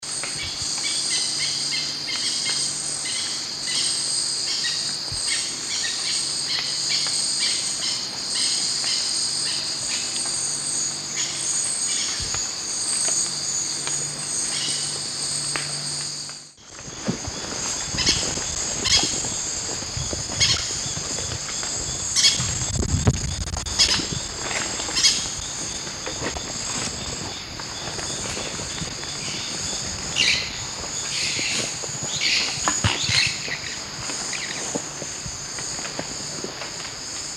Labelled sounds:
Maroon-tailed Parakeet (Pyrrhura melanura)
- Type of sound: call, flight call
- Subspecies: melanura
- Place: Orellana: Right (s) bank Río Napo opposite 'La Selva Lodge' and 'Sacha Lodge', Ecuador
- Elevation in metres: 250
- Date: 2003-04-09 14:00